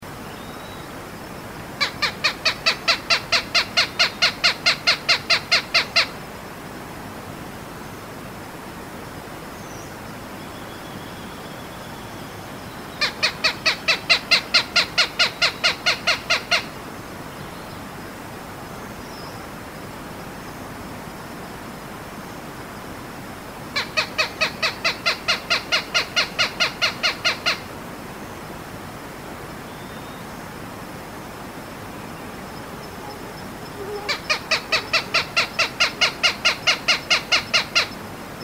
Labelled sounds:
Bicolored Hawk (Accipiter bicolor)
- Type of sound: song
- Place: Tres Marias, Formosa, Argentina
- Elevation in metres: 0
- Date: 2005-11-27 09:00
- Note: it was singing from the dense foliage at high height of the chaco wood